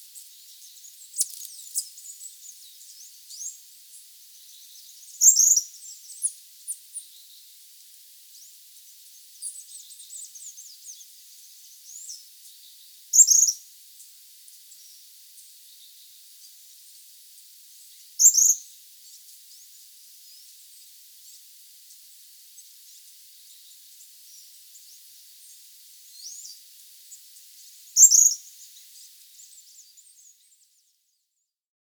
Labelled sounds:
Bananaquit (Coereba flaveola)
- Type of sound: call